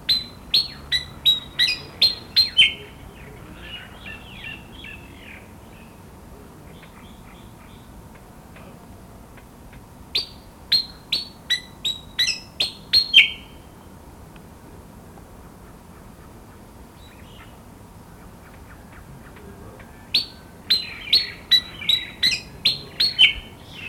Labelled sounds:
Willie Wagtail (Rhipidura leucophrys)
- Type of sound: song